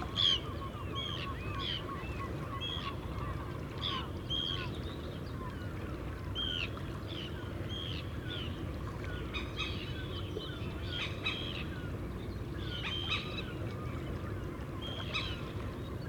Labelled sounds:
Arctic Tern (Sterna paradisaea)
- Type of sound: song